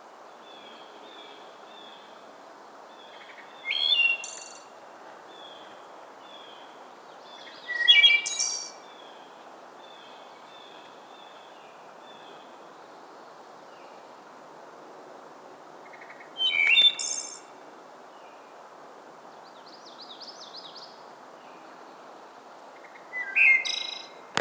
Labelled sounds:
Wood Thrush (Hylocichla mustelina)
- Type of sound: song